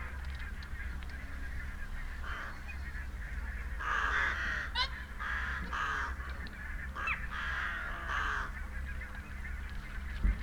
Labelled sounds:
Rook (Corvus frugilegus)